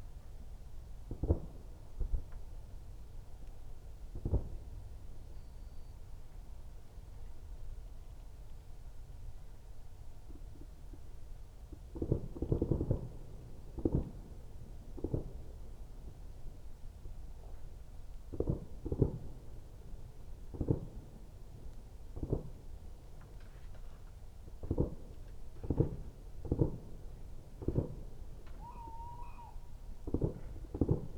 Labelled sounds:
Tawny Owl (Strix aluco)
- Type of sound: call